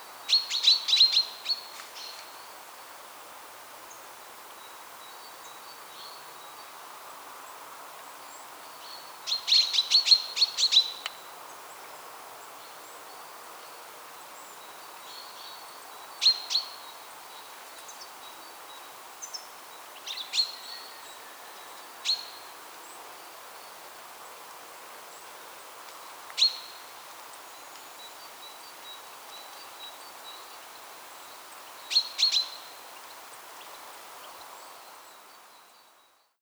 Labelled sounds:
Common Chaffinch (Fringilla coelebs)
- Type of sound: alarm call